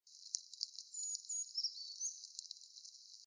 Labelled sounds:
Brown Creeper (Certhia americana)
- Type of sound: song
- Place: Valley of the Giants - South Flat, Lincoln County, Oregon, United States
- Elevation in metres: 550
- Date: 2022-04-09 06:30
- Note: Recorded with a Song Meter Mini